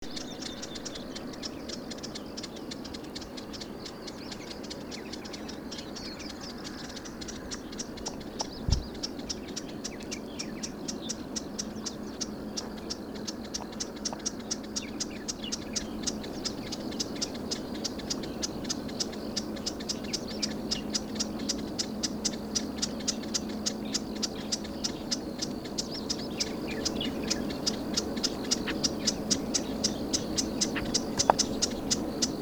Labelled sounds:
Black-browed Reed Warbler (Acrocephalus bistrigiceps)
- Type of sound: call
- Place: “ Near Cixi” Hangzhou Bay Wetlands Centre, China
- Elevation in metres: 2
- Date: 2010-10-08
- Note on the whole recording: edge of saltmarsh in reeds